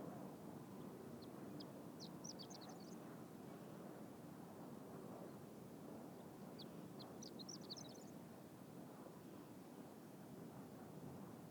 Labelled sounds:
Horned Lark (Eremophila alpestris)
- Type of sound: song